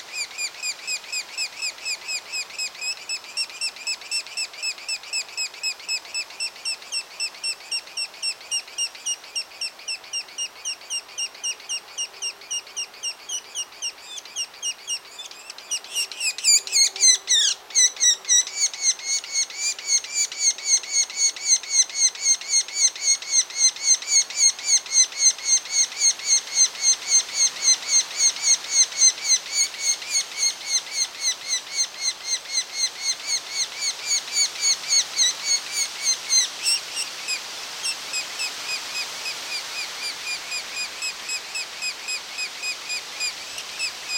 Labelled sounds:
Red-naped Sapsucker (Sphyrapicus nuchalis)
- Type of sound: begging call